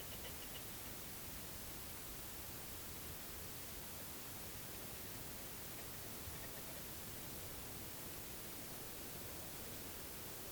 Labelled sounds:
Magellanic Snipe (Gallinago magellanica)